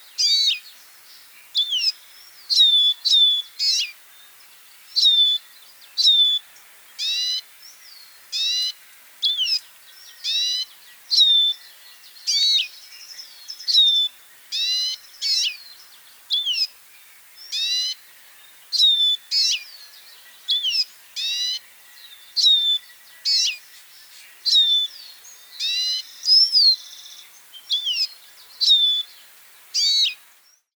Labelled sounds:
Lesser Goldfinch (Spinus psaltria)
- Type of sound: call